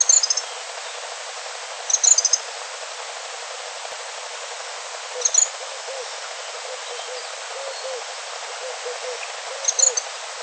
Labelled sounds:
African Dusky Flycatcher (Muscicapa adusta)
- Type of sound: call
- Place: Sodwana Bay, South Africa
- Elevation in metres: 50
- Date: 2014-05-06 10:00